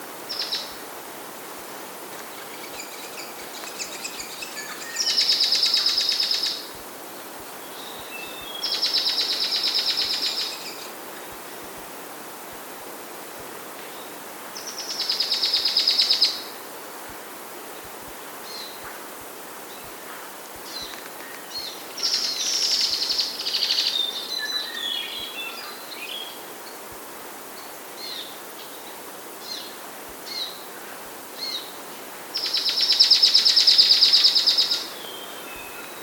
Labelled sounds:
Yellowhead (Mohoua ochrocephala)
- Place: Ulva Island, New Zealand
- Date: 2023-11-19 09:30